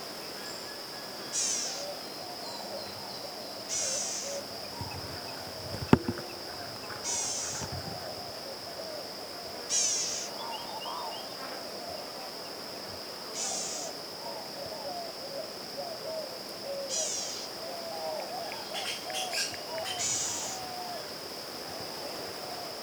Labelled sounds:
White-lored Gnatcatcher (Polioptila albiloris)
- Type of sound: call